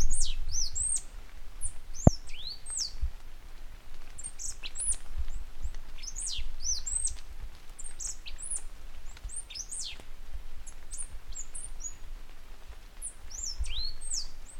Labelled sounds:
Grey-browed Brushfinch (Arremon assimilis)